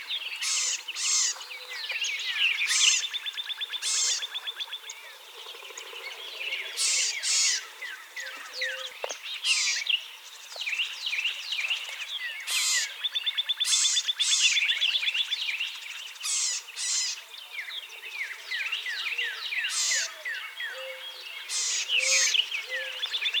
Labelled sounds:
Carolina Wren (Thryothorus ludovicianus)
- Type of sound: call
- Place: Fort Drum Conservation Area, Okeechobee County, Florida, United States
- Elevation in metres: 10
- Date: 2019-03-24 08:00